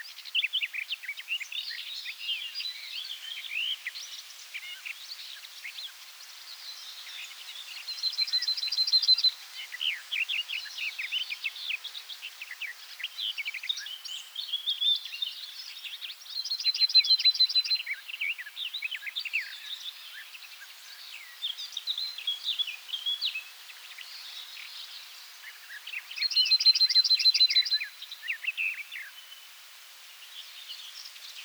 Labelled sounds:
Cirl Bunting (Emberiza cirlus)
- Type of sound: song